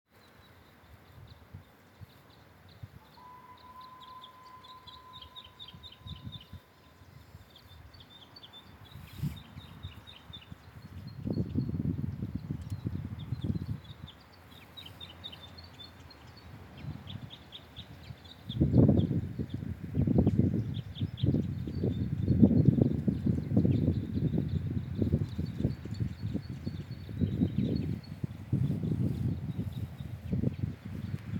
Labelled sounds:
Red Crossbill (Loxia curvirostra)
- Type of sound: call, flight call
- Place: Casali del Manco (near Serra Pedace), Provincia di Cosenza, Calabria, Italy
- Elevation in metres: 1400
- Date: 2023-01-04 11:46